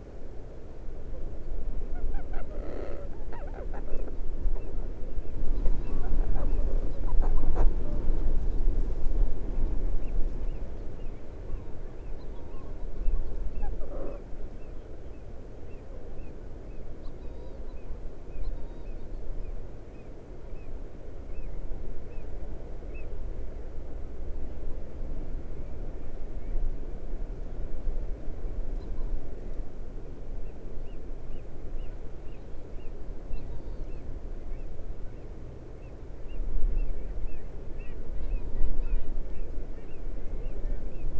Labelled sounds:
Manx Shearwater (Puffinus puffinus)